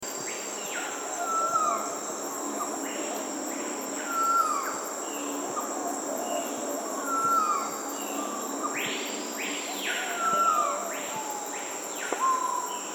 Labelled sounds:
Pavonine Quetzal (Pharomachrus pavoninus)
- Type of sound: duet, song
- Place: Road Northwest of Atalaya, Junín, Peru
- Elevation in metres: 800
- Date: 2013-09-27 16:37
- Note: Not seen alas recording smothered by enormous logging truck and the driver's honking! Getting late, brilliant forest still along this logging road... Highpass 300Hz, volume up